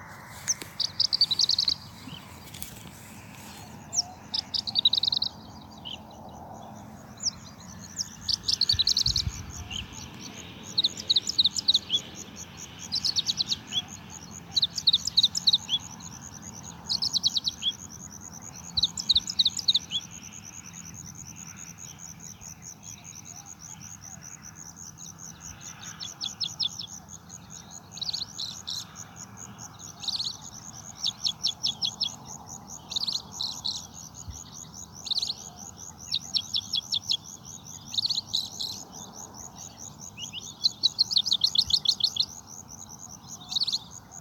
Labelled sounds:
Horsfield's Bush Lark (Mirafra javanica)
- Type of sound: song